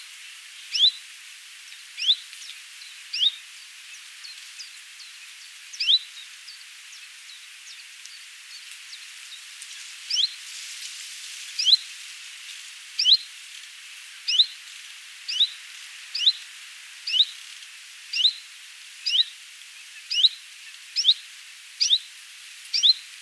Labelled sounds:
Common Chiffchaff (Phylloscopus collybita)
- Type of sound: call